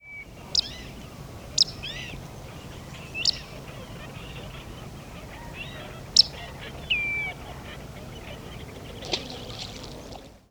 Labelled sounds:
Pied Kingfisher (Ceryle rudis)
- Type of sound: flight call
- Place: Yumurtalık Lagünleri Milli Parkı (Halep çamı ormanı), Adana, Turkey
- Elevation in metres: 0
- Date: 2020-12-13 12:50
- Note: High-pass filtered (200Hz, 6dB)